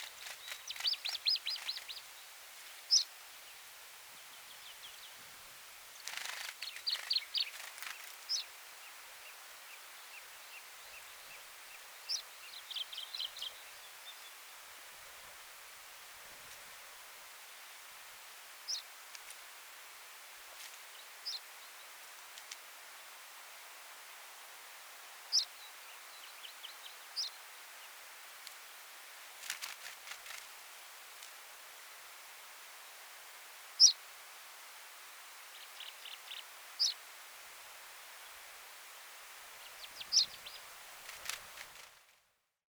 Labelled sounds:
Pallas's Reed Bunting (Emberiza pallasi)
- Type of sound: call